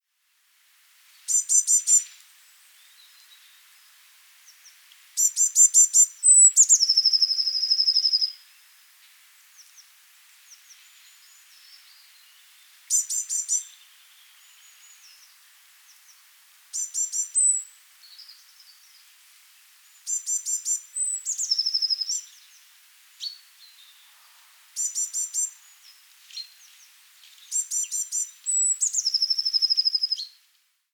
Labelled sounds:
Eurasian Blue Tit (Cyanistes caeruleus)
- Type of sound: song
- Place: Staupshaugen, Levanger, Nord-Trøndelag, Norway
- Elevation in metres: 20
- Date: 2015-05-14 06:30